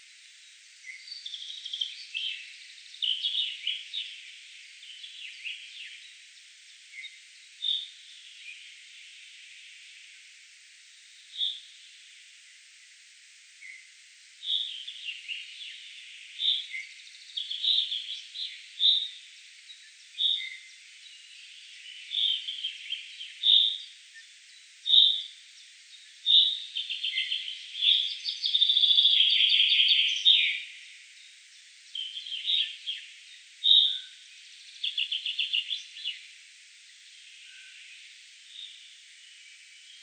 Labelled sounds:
Common Chaffinch (Fringilla coelebs)